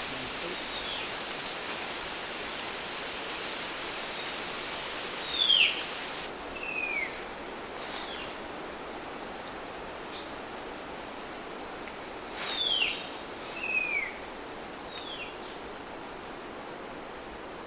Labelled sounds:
Black-bibbed Monarch (Symposiachrus mundus)
- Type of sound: call